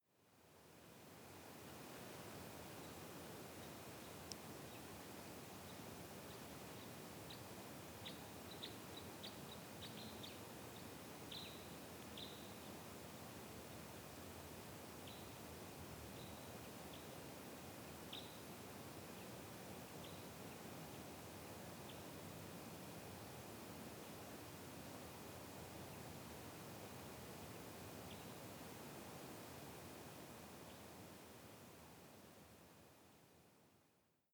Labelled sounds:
Red Crossbill (Loxia curvirostra)
- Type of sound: call, flight call
- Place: Naturpark Stromberg-Heuchelberg, Baden-Württemberg, Germany
- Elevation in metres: 280
- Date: 2019-01-27 16:24
- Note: Type N8. At least 4 Crossbills in a patch of Fir forest, surrounded by mainly deciduous forest. Recorded for about 25 minutes. Most of the time they have been silent. Cut 5 of 6: "Flight" calls of Crossbills, perched on different trees. High-pass filter 75 Hz 48 dB, 400 Hz 6 dB